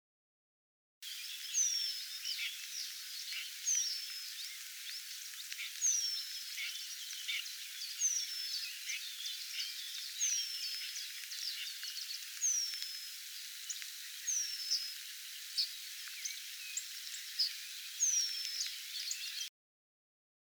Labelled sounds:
Eurasian Penduline Tit (Remiz pendulinus)
- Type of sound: call
- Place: Gmina Brodnica (near Żabno), śremski, wielkopolskie, Poland
- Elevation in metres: 60
- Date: 2020-05-23 06:30